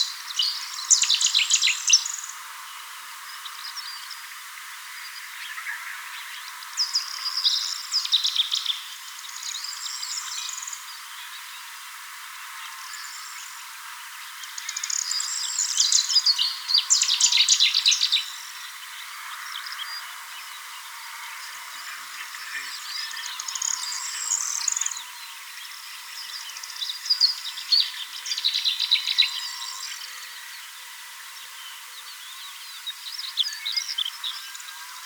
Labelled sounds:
Cetti's Warbler (Cettia cetti)
- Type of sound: song